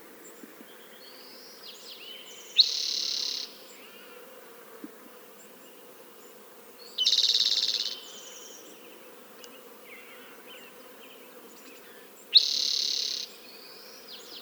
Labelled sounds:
Spotted Towhee (Pipilo maculatus)
- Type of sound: song